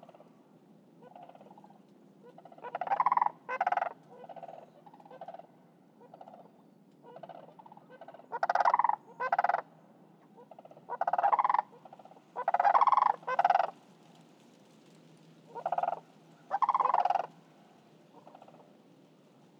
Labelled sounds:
Sandhill Crane (Antigone canadensis)
- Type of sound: call